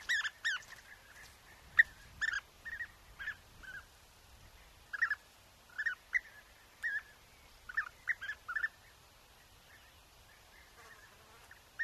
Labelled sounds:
European Bee-eater (Merops apiaster)